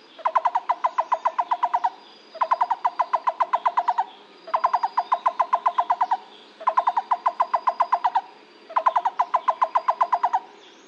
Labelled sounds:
Chinese Barbet (Psilopogon faber)
- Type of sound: song